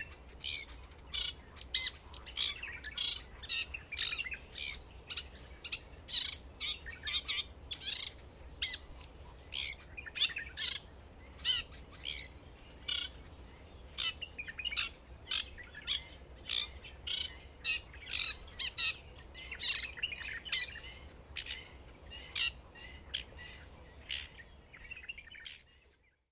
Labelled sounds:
Eurasian Reed Warbler (Acrocephalus scirpaceus)
- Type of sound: call